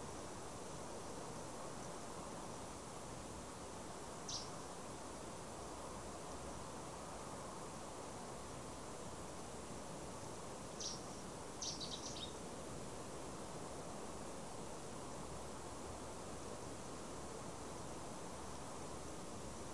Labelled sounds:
Cetti's Warbler (Cettia cetti)
- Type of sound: song